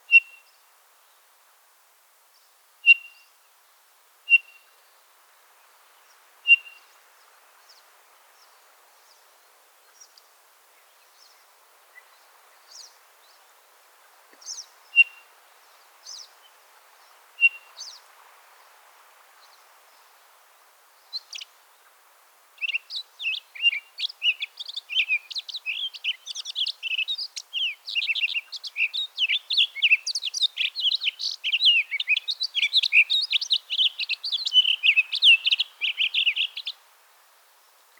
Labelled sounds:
Townsend's Solitaire (Myadestes townsendi)
- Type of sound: call, song
- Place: Bethell Ridge Road, Yakima County, Washington, United States
- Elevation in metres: 1400
- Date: 2019-05-09 08:30
- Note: Bird perched near top of large Ponderosa Pine on a steep slope. Song starts at 0:22